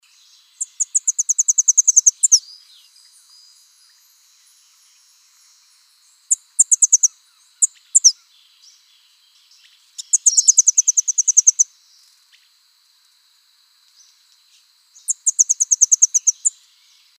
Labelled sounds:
Rufous-headed Tanager (Hemithraupis ruficapilla)
- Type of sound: song
- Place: Inhotim, Brumadinho, Minas Gerais State, Brazil
- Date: 2006-11-15
- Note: Male song